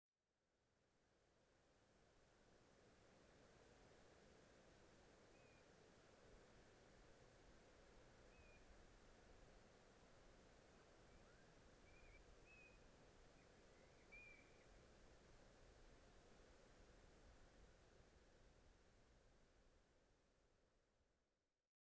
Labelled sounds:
European Golden Plover (Pluvialis apricaria)
- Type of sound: nocturnal flight call, song
- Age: adult
- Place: Rùm, Highland Council, Scotland, United Kingdom
- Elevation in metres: 10
- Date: 2022-03-16 21:43